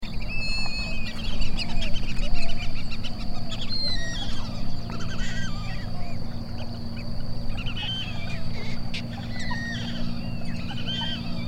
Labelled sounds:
West Indian Whistling Duck (Dendrocygna arborea)
- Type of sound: call
- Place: Laguna Cartagena WR, Lajas, Puerto Rico
- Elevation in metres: 10
- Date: 2014-03-10 07:44
- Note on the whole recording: Flushed birds looking for new roost spot. About 25 birds in vicinity, with 8 broken off into smaller group circling back to recordist. Habitat is wetland reserve amid dry tropical forest/agricultural area